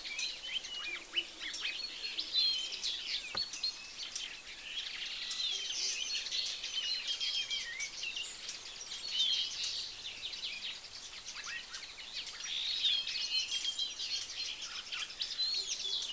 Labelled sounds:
Common Linnet (Linaria cannabina)